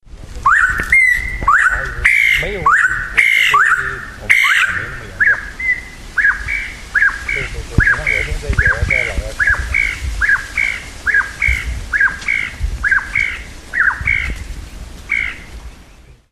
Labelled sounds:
Grey-sided Scimitar Babbler (Erythrogenys swinhoei)
- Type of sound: call, song
- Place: Meitian Zhou, Wuyuan, Jiangxi Province, China
- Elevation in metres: 80
- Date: 2011-12-20 08:00